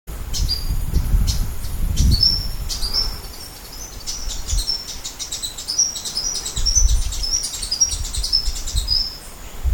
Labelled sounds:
Plumbeous Warbler (Setophaga plumbea)
- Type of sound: song
- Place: Syndicate Preserve, Dominica
- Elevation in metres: 600
- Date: 2009-10-24 16:08
- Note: Natural song, singer identified by sight. The cyclical quality of the fast part of the song is typical. XC103864 and XC103865 are probably same individual, but I am not sure